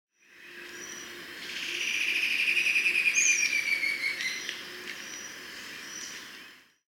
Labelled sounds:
Plain-brown Woodcreeper (Dendrocincla fuliginosa)
- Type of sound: song
- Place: Metropolitan Park, Panama city, Panama
- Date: 2015-02-24 5:00